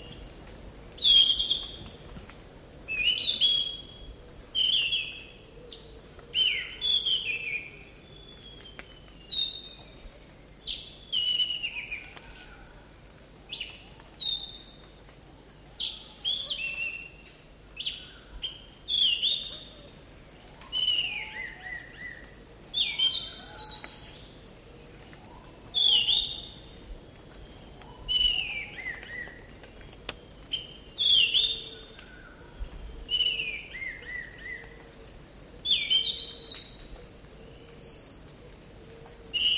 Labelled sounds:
Orange-sided Thrush (Geokichla peronii)
- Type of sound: song
- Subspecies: peronii
- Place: Timor Barat, Kupang, not far from airport, Indonesia
- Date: 1999-04-20